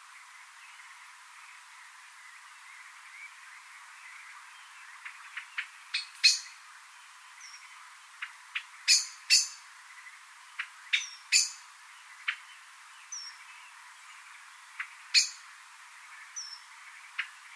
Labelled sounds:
Common Blackbird (Turdus merula)
- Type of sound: call